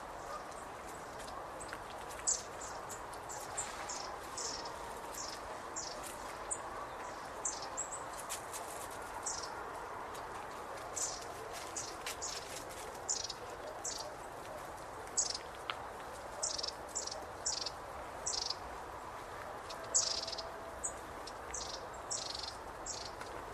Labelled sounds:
Long-tailed Tit (Aegithalos caudatus)